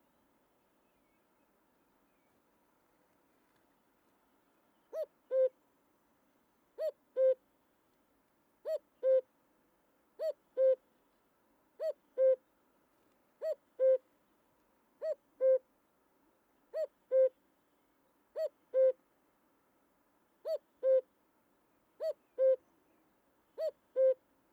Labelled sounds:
Common Cuckoo (Cuculus canorus)
- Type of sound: call